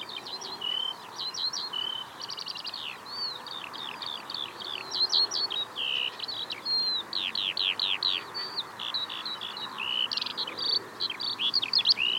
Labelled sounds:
Eurasian Skylark (Alauda arvensis)
- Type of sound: song